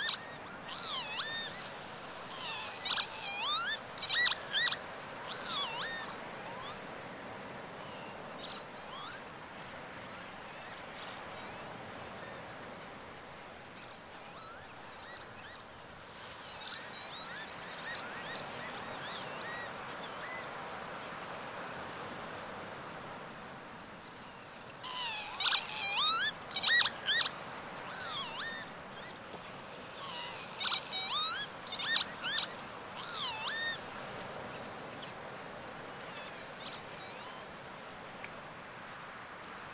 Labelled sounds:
Northern Lapwing (Vanellus vanellus)
- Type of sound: nocturnal flight call